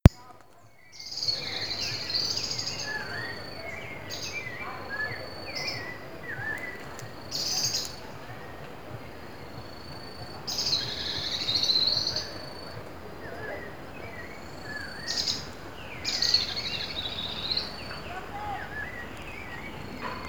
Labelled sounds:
Rufous-breasted Leaftosser (Sclerurus scansor)
- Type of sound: song
- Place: PP Cañadon de Profundidad, Argentina
- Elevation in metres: 150
- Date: 2016-10-22 08:00
- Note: Individuo registrado vocalizando en compañía de la pareja. Se observó que la vocalización se emite por uno solo mientras el otro continúa forrajeando en un sector de hojarasca seca fuera del sendero dentro del parque